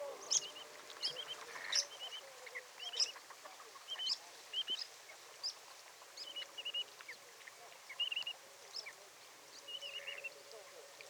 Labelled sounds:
Terek Sandpiper (Xenus cinereus)
- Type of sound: flight call
- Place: Tsagaan Burgaasanii Hüryee, Zereg, Khovd, Mongolia
- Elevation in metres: 1100
- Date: 2022-09-02 17:30